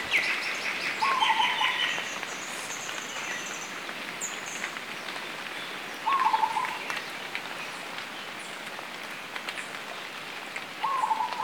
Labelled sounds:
Common Myna (Acridotheres tristis)